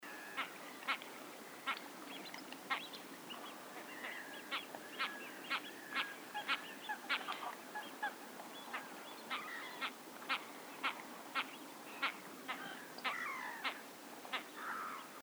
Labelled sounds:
Great Crested Grebe (Podiceps cristatus)
- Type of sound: alarm call
- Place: Enschede, Enschede, Overijssel, Netherlands
- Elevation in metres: 30
- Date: 2012-10-30 14:00